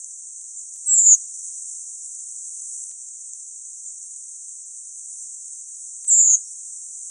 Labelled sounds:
Redwing (Turdus iliacus)
- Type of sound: flight call
- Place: Momas, Pyrénées-Atlantiques, Aquitaine, France
- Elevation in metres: 150
- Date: 2013-11-12 11:00